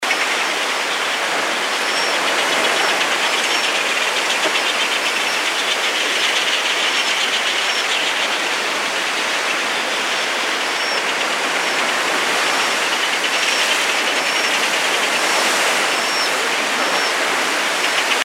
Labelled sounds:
Inca Tern (Larosterna inca)
- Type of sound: begging call, call
- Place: Pucusana, Lima, Peru
- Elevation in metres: 280
- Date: 2015-07-22 09:00
- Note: Squeaky begging calls from juvenile plumaged bird as it perched on sea cliffs near adults that were chattering